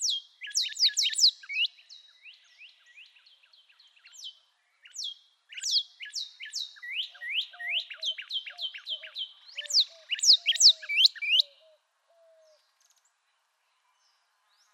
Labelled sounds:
Northern Cardinal (Cardinalis cardinalis)
- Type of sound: song